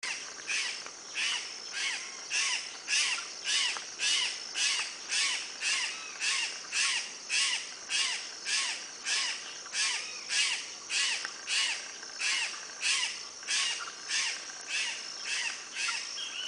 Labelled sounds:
Azure Jay (Cyanocorax caeruleus)
- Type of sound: call
- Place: Mongaguá, São Paulo State, Brazil
- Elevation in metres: 0
- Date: 2007-07-15 06:17